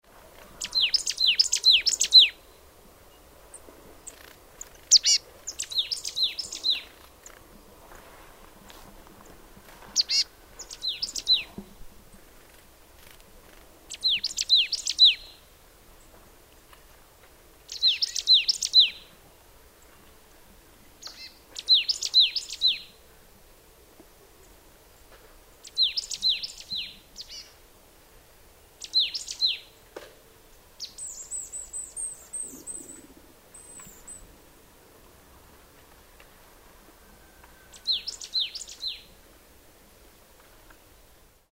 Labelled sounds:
Marsh Tit (Poecile palustris)
- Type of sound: call, song, song of male and call of female
- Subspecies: palustris
- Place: Modlin - Estuary of Narew and Wkra Rivers, Poland
- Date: 2010-03-07 9:00